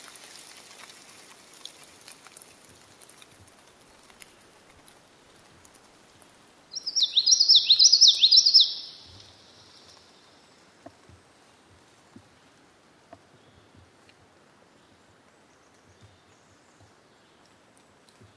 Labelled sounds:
Common Yellowthroat (Geothlypis trichas)
- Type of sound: song